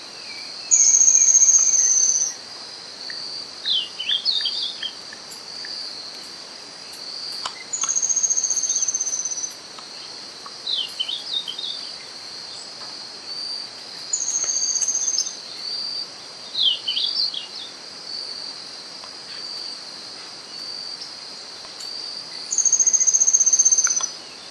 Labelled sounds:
White-wedged Piculet (Picumnus albosquamatus)
- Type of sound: song
- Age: adult
- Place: Santa Rita do Novo Destino, Goiás, Chácara Jayrson, Brazil
- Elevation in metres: 500
- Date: 2020-07-12 8:39